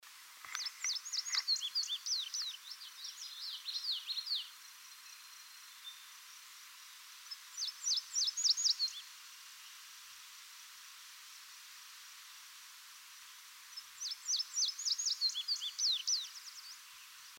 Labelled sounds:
Indigo Bunting (Passerina cyanea)
- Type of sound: song
- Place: Indian Springs Metropark, Oakland County, Michigan, United States
- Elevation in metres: 300
- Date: 2016-06-03 10:30